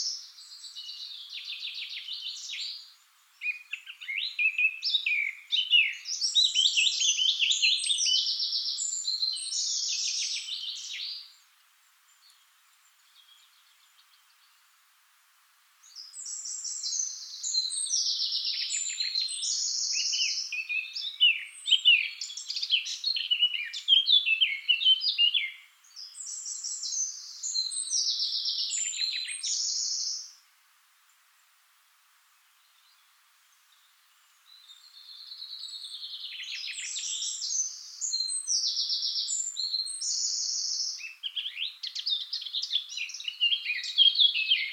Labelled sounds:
Eurasian Blackcap (Sylvia atricapilla)